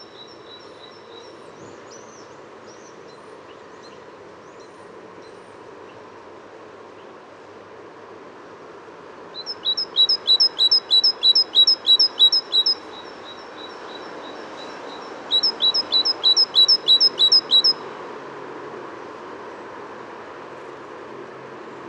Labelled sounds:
Great Tit (Parus major)
- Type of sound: song